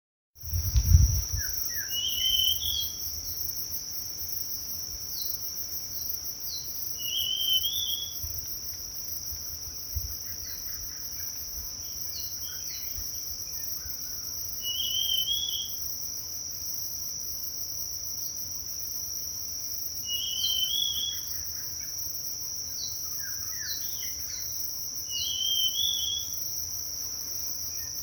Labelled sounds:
Grey Tit-Flycatcher (Myioparus plumbeus)
- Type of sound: song
- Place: Minziro, Missenyi, Kagera Region, Tanzania
- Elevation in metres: 1200
- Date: 2021-07-29 16:30